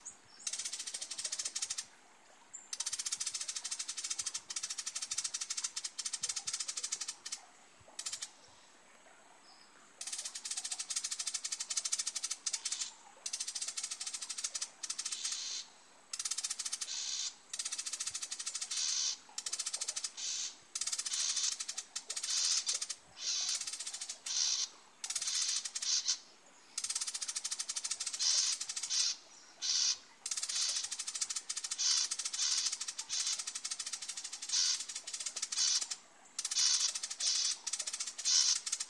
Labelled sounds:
Sinaloa Wren (Thryophilus sinaloa)
- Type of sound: alarm call, call
- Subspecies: cinereus
- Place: Arroyo Mentidero y Rio Cuchujaqui, Sonora, Mexico
- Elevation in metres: 240
- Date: 2013-12-13 10:30
- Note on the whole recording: Pair scolding, attracted to imitated Ferruginous Pygmy-Owl call